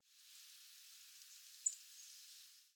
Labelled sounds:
Song Thrush (Turdus philomelos)
- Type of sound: nocturnal flight call
- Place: Bardanac (near Pessac), Gironde, Nouvelle-Aquitaine, France
- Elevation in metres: 30
- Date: 2021-03-29 21:00
- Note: Call with an odd "V" sonogram